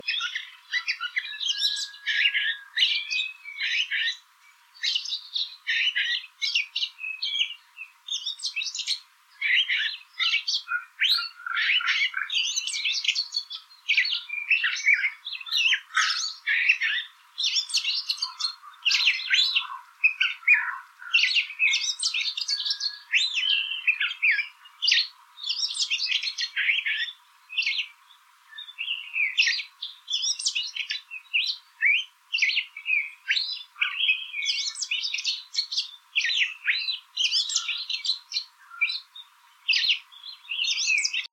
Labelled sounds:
Amethyst Sunbird (Chalcomitra amethystina)
- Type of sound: song
- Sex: male
- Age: adult
- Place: City of Matlosana (near Klerksdorp), Southern DC, North West, South Africa
- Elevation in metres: 1300
- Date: 2021-05-04 07:00
- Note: Bird singing for long period in suburbia